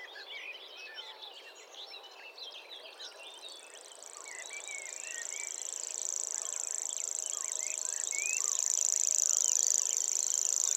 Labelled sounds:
Common Grasshopper Warbler (Locustella naevia)
- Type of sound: song